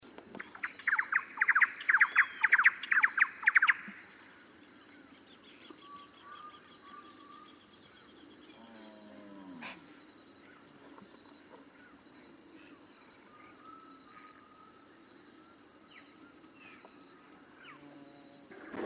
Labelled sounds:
Thrush-like Wren (Campylorhynchus turdinus)
- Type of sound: call, song
- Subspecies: unicolor
- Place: Aquidauana, MS. Fazenda Aguapé, Brazil
- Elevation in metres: 130
- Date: 2004-07-16 06:04
- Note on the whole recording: Rough pasture, with many low bacuri palms, beside gallery woodland along a 'bahia' - 3 pairs vocalizing